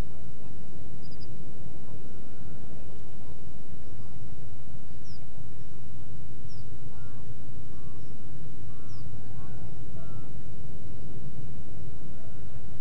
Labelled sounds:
Greylag Goose (Anser anser)
- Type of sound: flight call